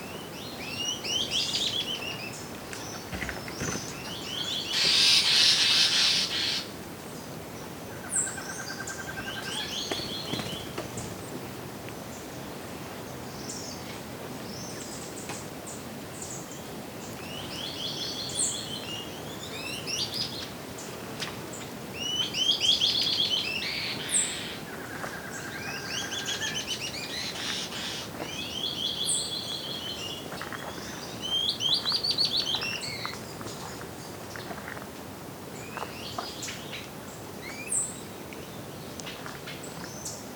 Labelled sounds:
Bicolored Antbird (Gymnopithys bicolor)
- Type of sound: call